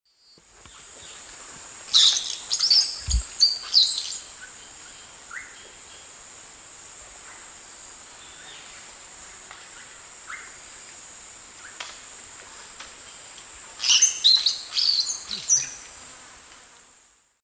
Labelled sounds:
Giant Cowbird (Molothrus oryzivorus)
- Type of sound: song
- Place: Sucumbíos: 'La Selva Jungle Lodge', n bank Río Napo, Ecuador
- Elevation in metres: 220